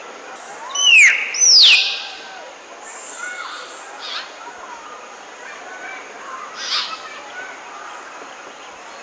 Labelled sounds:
Southern Hill Myna (Gracula indica)
- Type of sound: song
- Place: Kudawa town, Ratnapura, Sabaragamuwa Province, Sri Lanka
- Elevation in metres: 300
- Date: 2007-03-09 16:00